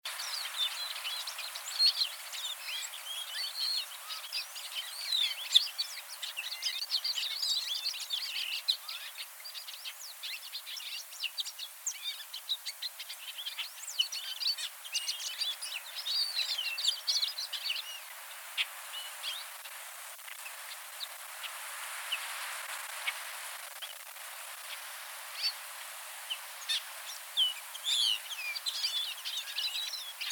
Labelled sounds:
Thick-billed Siskin (Spinus crassirostris)
- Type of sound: call, song
- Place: Carrasco, Cochabamba Department, Bolivia
- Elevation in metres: 3100
- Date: 2001-09-10 13:00
- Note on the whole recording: Natural song and calls from a flock of 5-10 individuals with 2-3 males and grayish females in a group of Polylepis in an otherwise arid gully with Agelaioides badius and Sicalis luteocephala